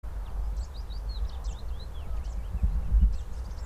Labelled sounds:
Willow Warbler (Phylloscopus trochilus)
- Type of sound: song
- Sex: male
- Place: vereda de los plateros, los palacios, sevilla, andalucía, Spain
- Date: 2014-05-06
- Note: Only a frase of migratory bird. Variated plantations, principally olive trees, mixed with natural vegetation. Una sola frase de un macho migratorio. Cultivos variados, sobre todo olivos, mezclados con campos en barbecho y algo de vegetación natural